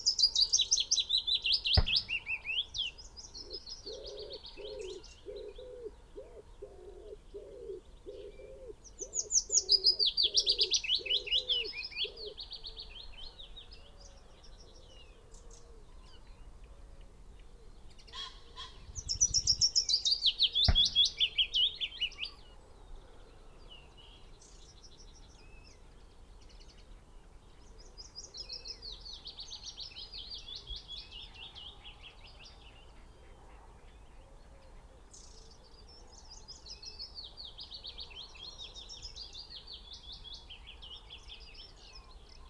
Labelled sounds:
Willow Warbler (Phylloscopus trochilus)
- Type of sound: song